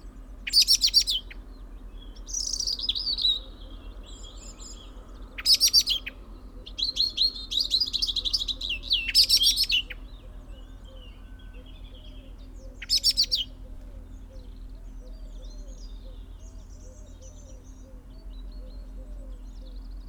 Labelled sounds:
European Robin (Erithacus rubecula)
- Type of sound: song